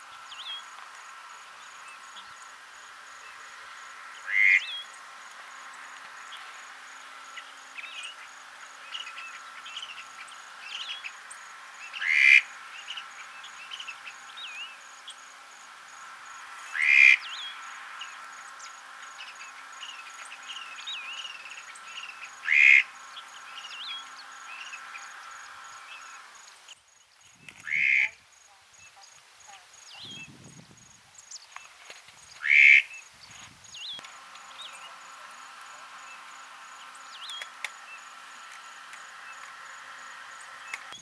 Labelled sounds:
Chalk-browed Mockingbird (Mimus saturninus)
- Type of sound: call
- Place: Mucugê, Bahia, Brazil
- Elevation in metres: 950
- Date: 2022-03-25 09:45